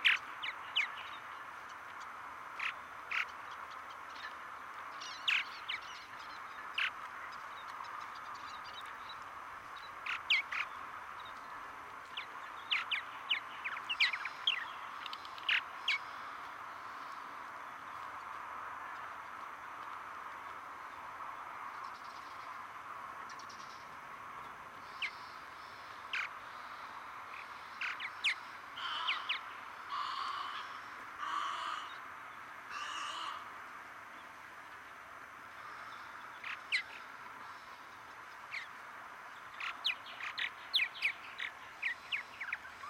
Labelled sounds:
Purple Martin (Progne subis)